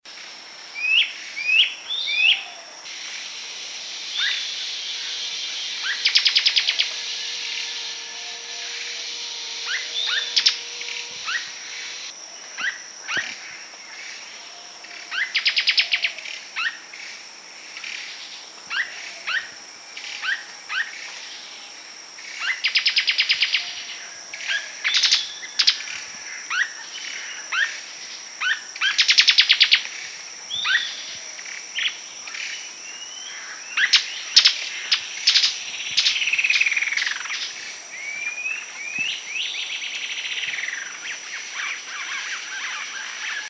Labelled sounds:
Bluish-slate Antshrike (Thamnomanes schistogynus)
- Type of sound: call, song, calls
- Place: Rio Cuchichá, Parque Estadual Chandless, Manoel Urbano, Acre, Brazil
- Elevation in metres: 200
- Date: 2008-02-24 13:00